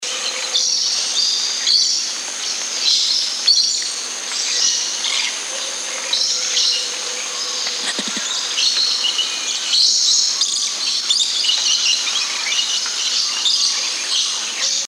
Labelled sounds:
Dusky Lory (Pseudeos fuscata)
- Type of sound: call, song
- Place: Wewak, East Sepik Province, Papua New Guinea
- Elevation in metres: 380
- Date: 1990-07-30 07:00